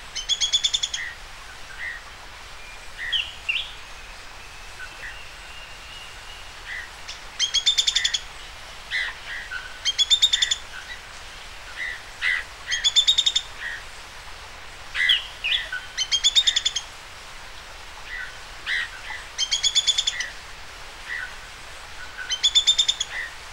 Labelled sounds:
Fork-tailed Tody-Tyrant (Hemitriccus furcatus)
- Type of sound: song